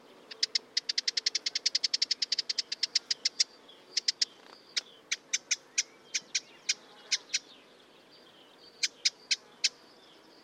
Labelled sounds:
Eastern Subalpine Warbler (Curruca cantillans)
- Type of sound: call
- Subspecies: albistriata
- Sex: male
- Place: Lesbos Prefecture, North Aegean, Egeo, Greece
- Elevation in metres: 160
- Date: 2014-04-21 10:30